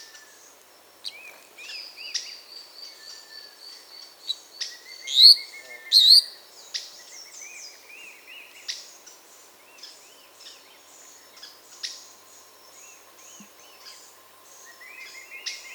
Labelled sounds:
Oustalet's Tyrannulet (Phylloscartes oustaleti)